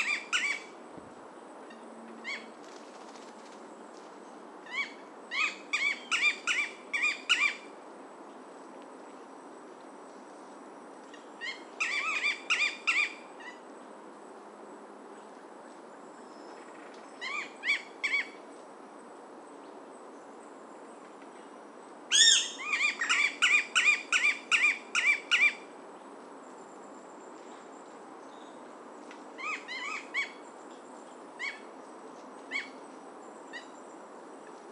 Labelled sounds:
Banded Woodpecker (Chrysophlegma miniaceum)
- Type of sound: call